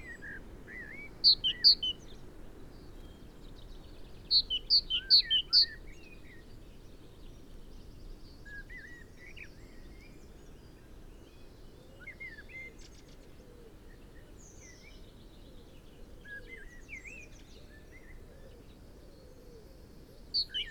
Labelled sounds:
Great Tit (Parus major)